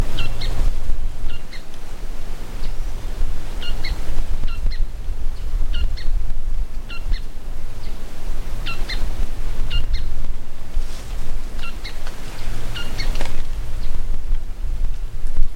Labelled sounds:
Hoary-throated Spinetail (Synallaxis kollari)
- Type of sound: song
- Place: Takatu Ireng River, 25km SW Letham, Guyana
- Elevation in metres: 100
- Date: 2010-03-21 08:00